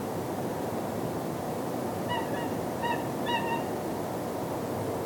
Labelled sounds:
Eurasian Coot (Fulica atra)
- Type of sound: nocturnal flight call
- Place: Saint-Ouen, Seine-Saint-Denis, Île-de-France, France
- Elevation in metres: 40
- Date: 2022-03-03 01:00